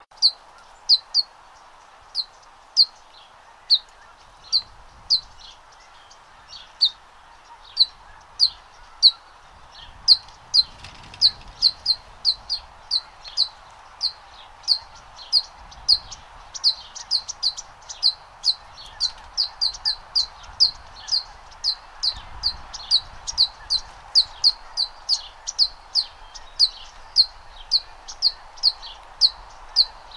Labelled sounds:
Abert's Towhee (Melozone aberti)
- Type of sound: call
- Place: Salton Sea, CA, United States
- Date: 2007-02-14 11:45
- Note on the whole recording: ID certainty 100%. (Archiv. tape 500 side A track 84 seq. A)